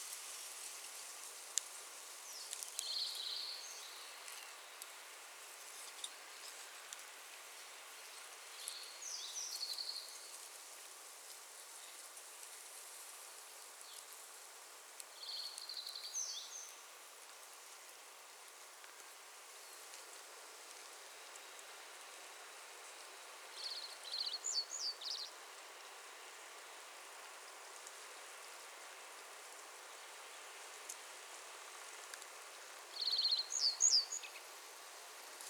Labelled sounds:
Common Reed Bunting (Emberiza schoeniclus)
- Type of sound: song